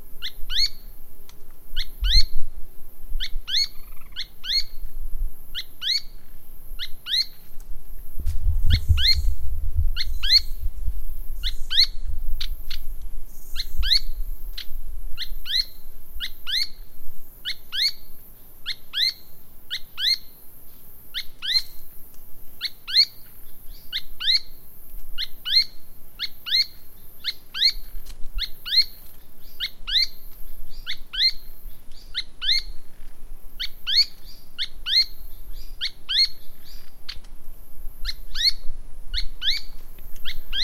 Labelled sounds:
Azara's Spinetail (Synallaxis azarae)
- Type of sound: song